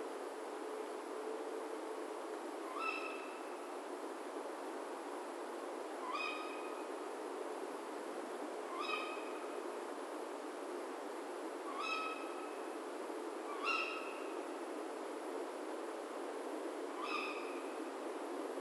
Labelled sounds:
Tawny Owl (Strix aluco)
- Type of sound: call